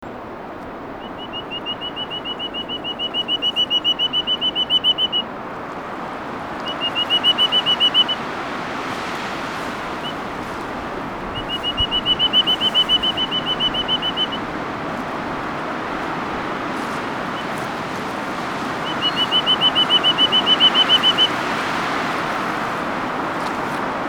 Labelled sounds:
Corsican Nuthatch (Sitta whiteheadi)
- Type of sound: song
- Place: Évisa, Corse-du-Sud, Corsica, France
- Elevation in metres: 1400
- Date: 2001-03-23 18:30